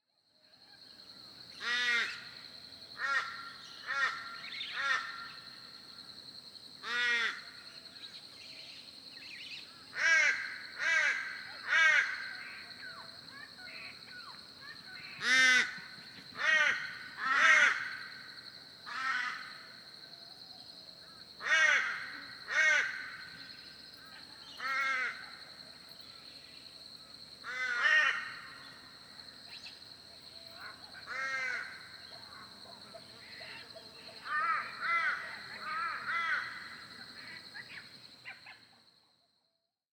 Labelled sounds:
Torresian Crow (Corvus orru)
- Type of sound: call
- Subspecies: cecilae
- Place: Artemis Station, Queensland, Australia
- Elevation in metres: 110
- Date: 2018-08-28 17:30